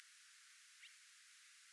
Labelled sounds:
Spotted Crake (Porzana porzana)
- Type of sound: nocturnal flight call
- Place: Osona (near Prats de Lluçanès), Barcelona, Catalunya, Spain
- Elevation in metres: 700
- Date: 2021-02-27 22:06